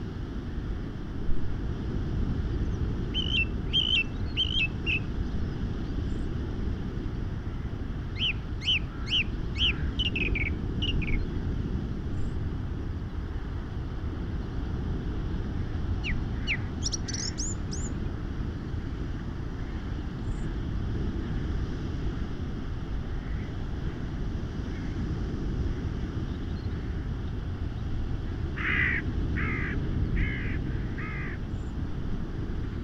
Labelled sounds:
Song Thrush (Turdus philomelos)